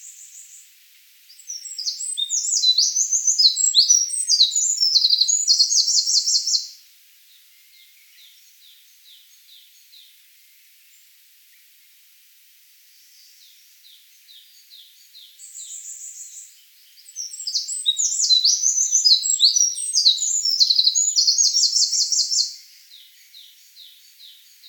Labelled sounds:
Eurasian Wren (Troglodytes troglodytes)
- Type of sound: song